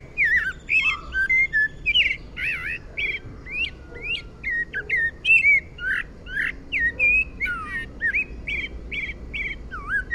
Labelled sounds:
Clay-colored Thrush (Turdus grayi)
- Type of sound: song
- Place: Minatitlan, refineria de SAnta Alejandrina, Veracruz, Mexico
- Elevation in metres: 40
- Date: 2016-05-06 19:30